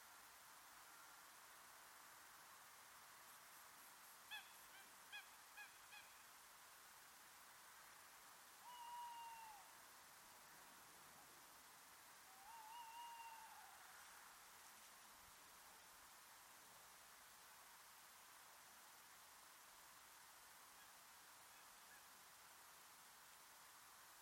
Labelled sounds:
Tawny Owl (Strix aluco)
- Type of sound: song